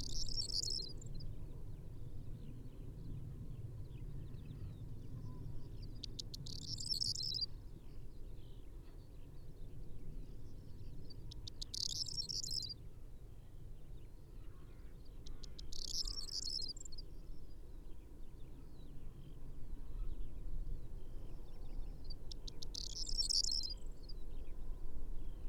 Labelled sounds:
Corn Bunting (Emberiza calandra)
- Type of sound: song